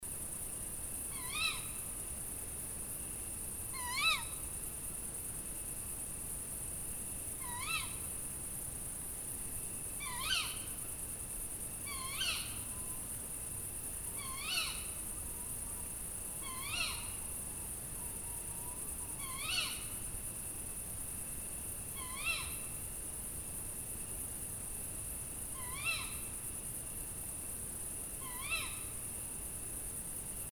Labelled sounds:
Tawny Owl (Strix aluco)
- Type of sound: call
- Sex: female
- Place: Ősagárd, Váci, Pest County, Hungary
- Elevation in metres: 240
- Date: 2016-07-30 21:30
- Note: The recording was not modified. The bird was probably alarmed by my presence. The habitat was woodland with a large open field